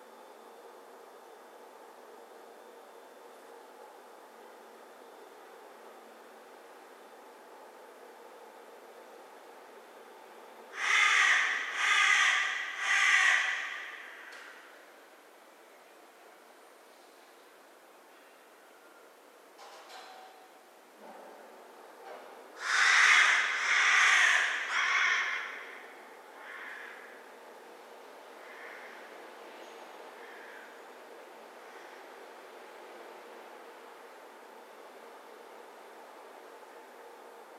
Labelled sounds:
Hooded Crow (Corvus cornix)